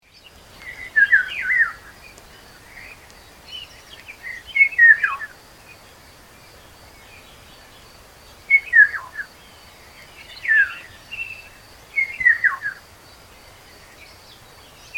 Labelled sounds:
Eurasian Golden Oriole (Oriolus oriolus)
- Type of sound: song
- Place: Borovata gora, Strelcha, Pazardzhik Province, Bulgaria
- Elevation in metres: 480
- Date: 2015-05-26 18:49